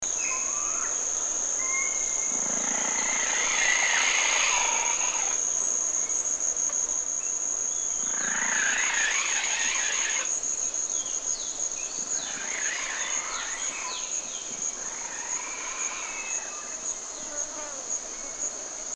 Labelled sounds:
Woodford's Rail (Hypotaenidia woodfordi)
- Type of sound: call
- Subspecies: immaculata
- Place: Isabel Island - 500m sw of Tiratonga village, Solomon Islands
- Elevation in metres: 480
- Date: 2015-09-22 09:29